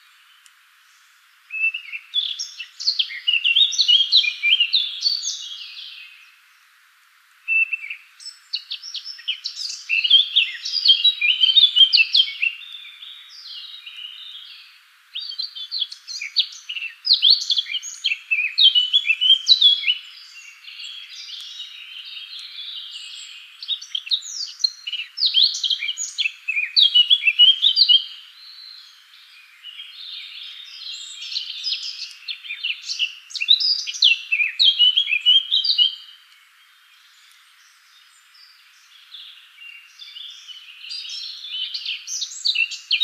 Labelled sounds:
Eurasian Blackcap (Sylvia atricapilla)
- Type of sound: song